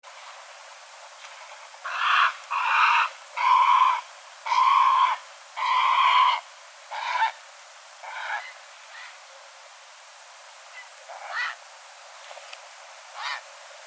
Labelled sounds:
Grey Heron (Ardea cinerea)
- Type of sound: alarm call, flight call
- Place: Staroye Kotyakovo, Batyrevskiy rayon, Chuvash Republic, Russian Federation
- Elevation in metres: 170
- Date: 2014-07-23 22:30